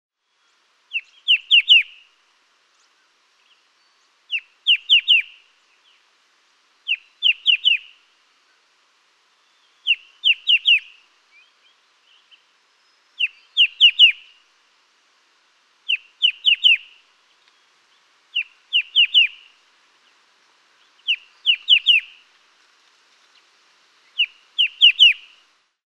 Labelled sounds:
Blyth's Shrike-babbler (Pteruthius aeralatus)
- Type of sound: song
- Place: Eagle Nest, Bompu camp area, Arrunachal Pradesh, India
- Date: 2018-04-01 10:00